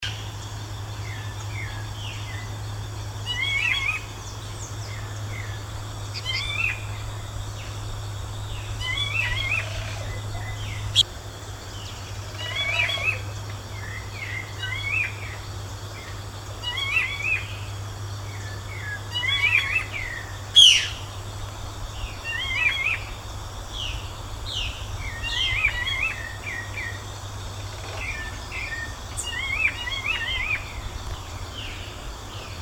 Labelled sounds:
Spectacled Thrush (Turdus nudigenis)
- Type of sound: song
- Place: Puerto Lopez, Rio Humea (meta), Colombia
- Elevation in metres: 100
- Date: 2010-10-11 06:20